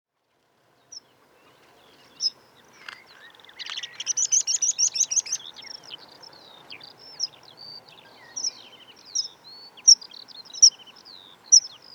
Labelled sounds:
Meadow Pipit (Anthus pratensis)
- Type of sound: alarm call
- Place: Kråks skjutfält, Karlsborg, Västergötland, Sweden
- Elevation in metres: 100
- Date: 2013-06-18 18:56